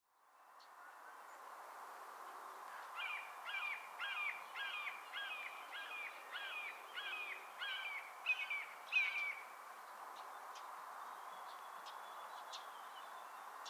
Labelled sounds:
Red-shouldered Hawk (Buteo lineatus)
- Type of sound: call
- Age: adult
- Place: Laguna Lake, San Luis Obispo County, California, United States
- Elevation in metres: 40
- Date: 2020-02-21 15:45
- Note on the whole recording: Same bird as recorded at 17:42 ( XC530993 ). Up in eucalyptus tree. (Rode iXY stereo/cardiod mic, Rode Rec app, iphone 5s)